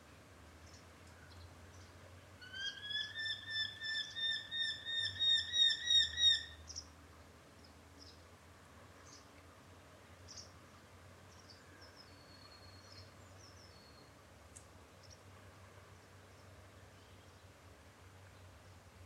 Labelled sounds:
Eurasian Hobby (Falco subbuteo)